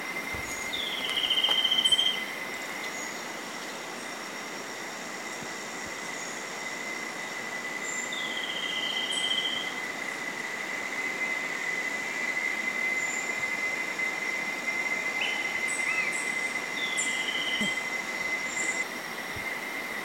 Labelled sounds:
Trilling Gnatwren (Ramphocaenus melanurus)
- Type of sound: song
- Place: Kuskawás, La Castilla, Matagalpa, Nicaragua
- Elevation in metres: 900
- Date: 2021-04-15 01:30
- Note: Broadleaf forest edge